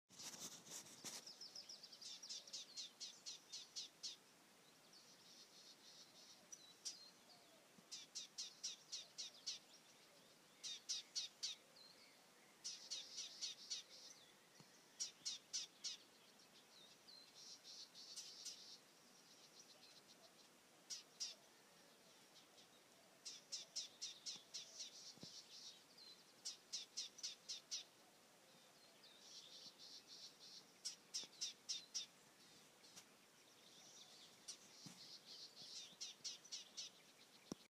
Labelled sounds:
Bell's Vireo (Vireo bellii)
- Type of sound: begging call
- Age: juvenile
- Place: Bouse, La Paz County, Arizona, United States
- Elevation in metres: 240
- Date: 2015-05-30 05:30
- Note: This was a juvenile following it's mother around in a mesquite tree about 10 ft from me and begging while the male sings in the background. Unmodified, temps about 70f and sunny